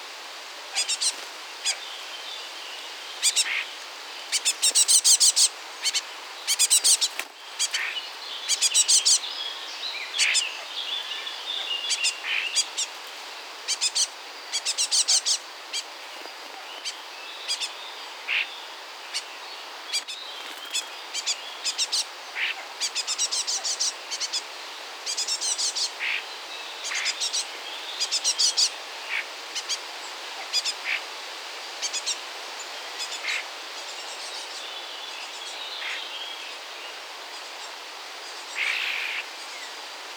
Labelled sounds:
Great Tit (Parus major)
- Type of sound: begging call
- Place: Gemeinde Schlins (near Schlins), Feldkirch, Vorarlberg, Austria
- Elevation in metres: 550
- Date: 2021-05-30 10:15
- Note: from unattended recording, mic under a tree with a woodpecker hole, in our garden at forest edge